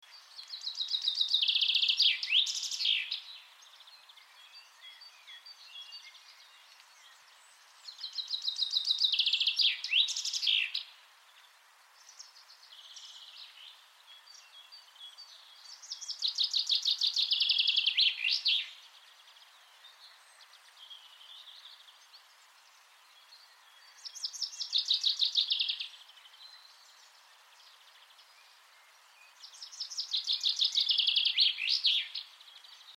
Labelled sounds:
Common Chaffinch (Fringilla coelebs)
- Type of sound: song
- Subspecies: coelebs
- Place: Heikkilä, Kirkkonummi, Uusimaa, Finland
- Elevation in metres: 30
- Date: 2015-04-20 17:26